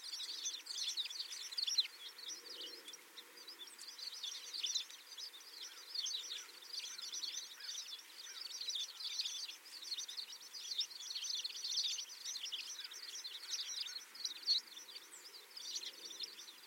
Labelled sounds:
American Tree Sparrow (Spizelloides arborea)